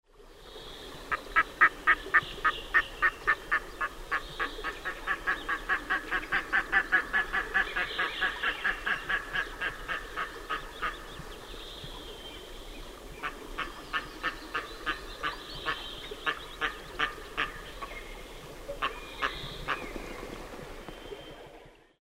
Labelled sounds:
Red-throated Loon (Gavia stellata)
- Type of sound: flight call
- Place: Pechengsky District, Murmansk Oblast, Russian Federation
- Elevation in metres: 50
- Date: 2019-06-21 09:00
- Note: One bird, of a pair, calling in flight from the Russian side of the Pasvikelva (river) - recorded from the Norwegian side